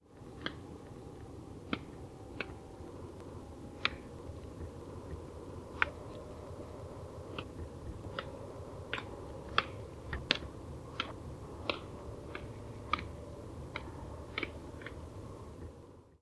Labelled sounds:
Long-eared Owl (Asio otus)
- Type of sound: wing-beat
- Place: Laukaa, Jyväskylä, Central Finland, Finland
- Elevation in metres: 90
- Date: 2016-03-29 07:00